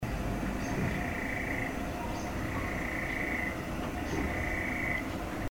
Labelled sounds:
Stiles's Tapaculo (Scytalopus stilesi)
- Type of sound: call
- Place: La Pastora (SFF Otun/Quimbaya), corregimiento La Florida, Pereira, Risaralda, Colombia
- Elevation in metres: 1900
- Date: 2008-09-15 08:00